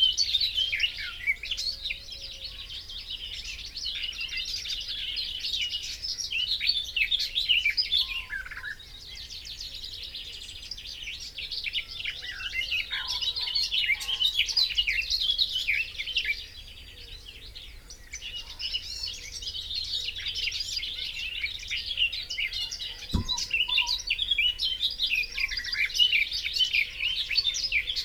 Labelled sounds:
Garden Warbler (Sylvia borin)
- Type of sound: song